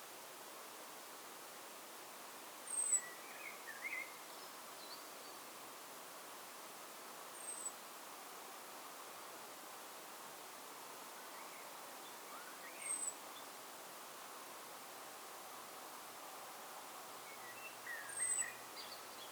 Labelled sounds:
European Robin (Erithacus rubecula)
- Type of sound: call